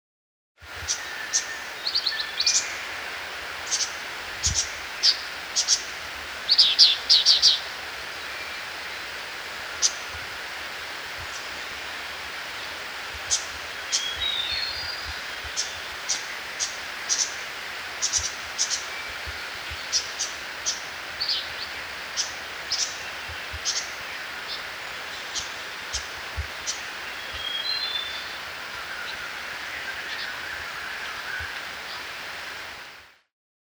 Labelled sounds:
Nepal Fulvetta (Alcippe nipalensis)
- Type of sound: call
- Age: adult
- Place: Nabji-Nimshong trek, Trongsa, Bhutan
- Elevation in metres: 1200
- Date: 1994-05-12 08:30